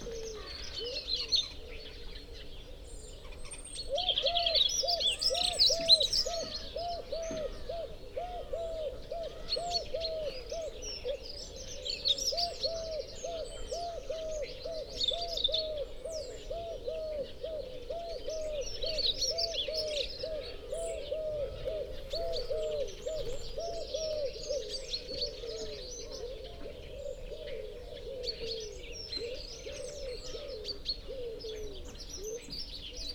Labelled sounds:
Dunnock (Prunella modularis)